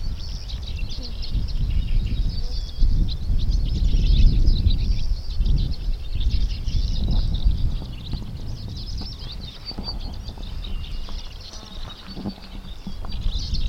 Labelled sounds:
Melodious Lark (Mirafra cheniana)